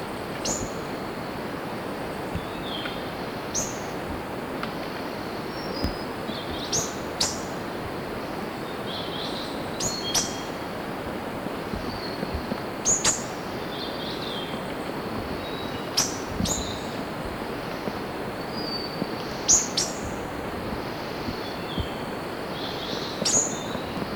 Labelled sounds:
Sulawesi Bush Warbler (Locustella castanea)
- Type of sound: call